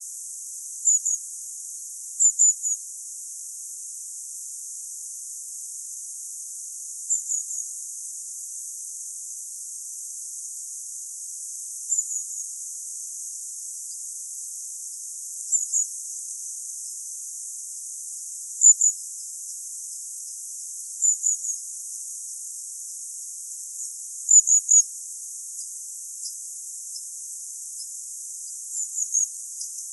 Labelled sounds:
Long-tailed Tit (Aegithalos caudatus)
- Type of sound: call
- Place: Augsburg, Lech km: 49, 6, Germany
- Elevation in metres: 500
- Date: 2013-08-26 08:00
- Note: in mixed forest at a riverside with a backwater by an open area